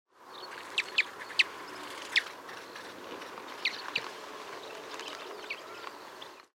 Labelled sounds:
Rufous-banded Miner (Geositta rufipennis)
- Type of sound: call
- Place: Farellones road, Región Metropolitana, Chile
- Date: 2018-12-09 17:00